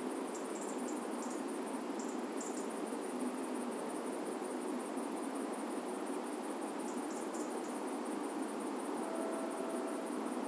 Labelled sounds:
European Robin (Erithacus rubecula)
- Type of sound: call